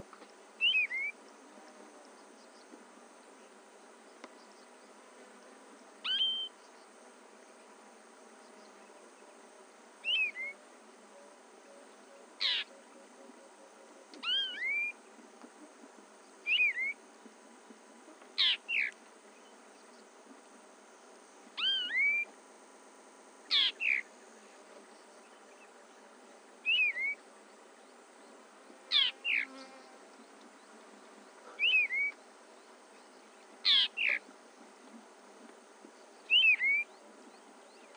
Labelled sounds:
Sooty Chat (Myrmecocichla nigra)
- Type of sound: song
- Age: adult
- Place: Near Sand River, Mara, Narok County, Kenya
- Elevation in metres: 1600
- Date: 2021-01-28 16:43
- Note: Bird singing on low bush in savannah. Recording extracted from camera video. Amplified and noise below 150 kHz removed using Audacity